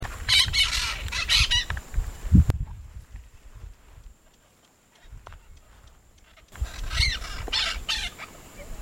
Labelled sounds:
Peach-fronted Parakeet (Eupsittula aurea)
- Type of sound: song
- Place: Juiz de Fora, Minas Gerais, Brazil
- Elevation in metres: 700
- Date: 2011-04-21 10:00